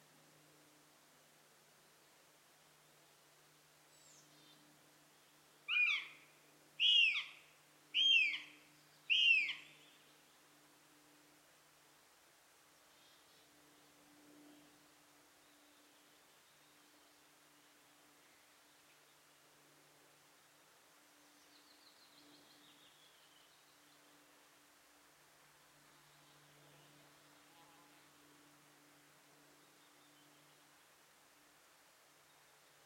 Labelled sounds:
Northern Goshawk (Accipiter gentilis)
- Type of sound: call
- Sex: female
- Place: Straumsbukta SNI, Norway
- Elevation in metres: 10
- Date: 2018-07-09 12:00